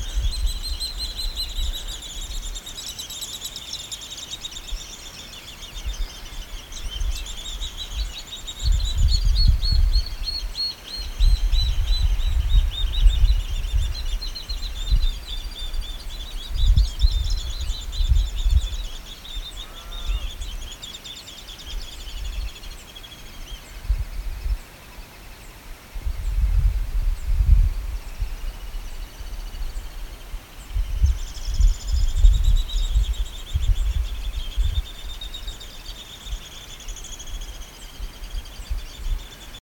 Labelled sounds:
Alpine Swift (Tachymarptis melba)
- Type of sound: song